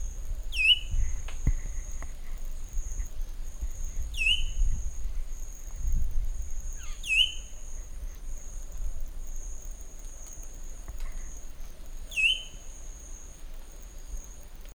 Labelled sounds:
Micronesian Starling (Aplonis opaca)
- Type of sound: call